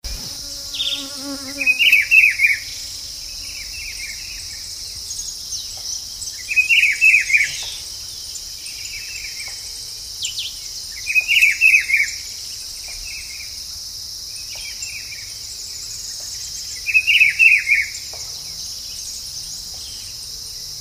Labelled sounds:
Rufous-browed Peppershrike (Cyclarhis gujanensis)
- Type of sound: song
- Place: Parque Nacional Chaco, Chaco, Argentina
- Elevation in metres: 80
- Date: 2016-11-05 08:30